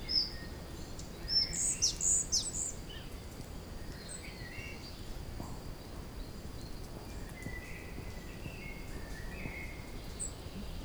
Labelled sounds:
Collared Flycatcher (Ficedula albicollis)